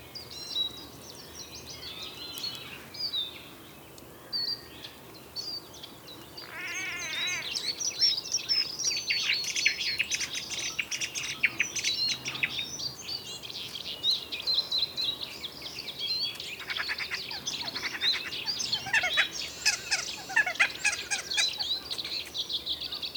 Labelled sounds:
Common Starling (Sturnus vulgaris)